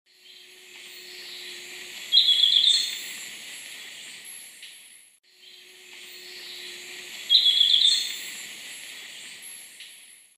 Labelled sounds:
Choco Tyrannulet (Zimmerius albigularis)
- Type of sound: call, song
- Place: Esmeraldas: Playa de Oro, village and vicinity, Río Santiago, Ecuador
- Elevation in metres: 60
- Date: 1997-06-13